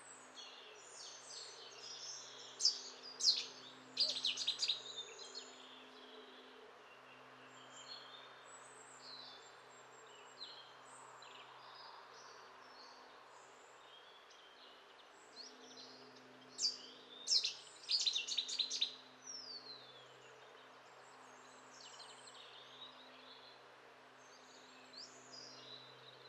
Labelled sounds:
Cetti's Warbler (Cettia cetti)
- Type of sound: song